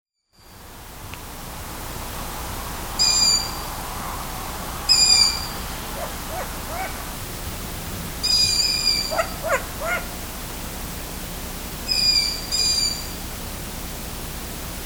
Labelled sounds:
Long-eared Owl (Asio otus)
- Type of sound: alarm call, begging call
- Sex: female
- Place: Lindesberg, Örebro län, Sweden
- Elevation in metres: 30
- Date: 2017-06-09 22:48
- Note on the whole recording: Begging juveniles and warning sound from adult, probably female